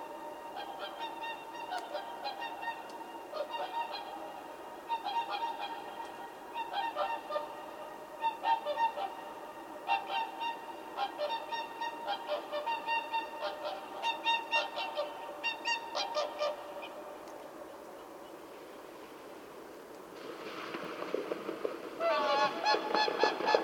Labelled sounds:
Whooper Swan (Cygnus cygnus)